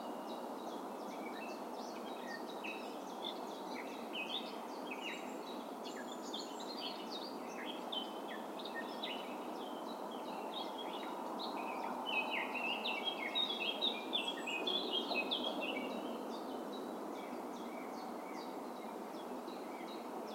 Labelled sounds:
Eurasian Blackcap (Sylvia atricapilla)
- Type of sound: song